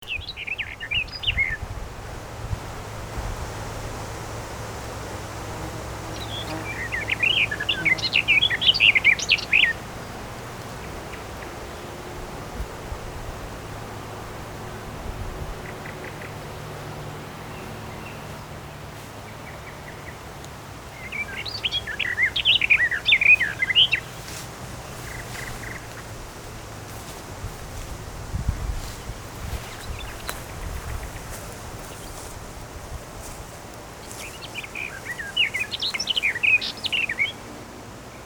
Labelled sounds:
Garden Warbler (Sylvia borin)
- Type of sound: song
- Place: Cheboksary, Cheboksarskiy rayon, Chuvashia, Russian Federation
- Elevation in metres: 60
- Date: 2018-06-17 13:30